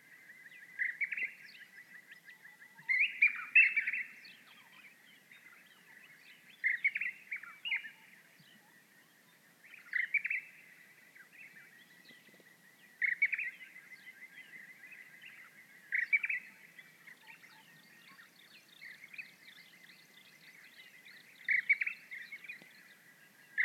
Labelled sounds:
Singing Honeyeater (Gavicalis virescens)
- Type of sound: song